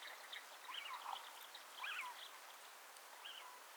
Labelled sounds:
Northern Shoveler (Spatula clypeata)
- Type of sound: alarm call
- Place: Riserva naturale orientata Oasi Faunistica di Vendicari, Provincia di Siracusa, Sicilia, Italy
- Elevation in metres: 0
- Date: 2022-01-06 15:10